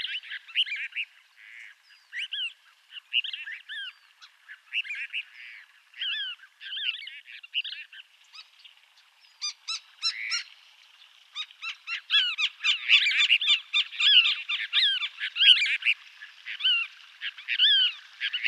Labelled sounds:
Cassin's Kingbird (Tyrannus vociferans)